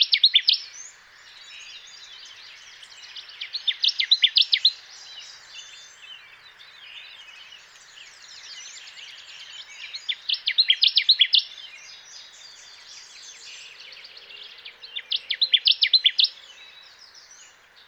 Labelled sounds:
Connecticut Warbler (Oporornis agilis)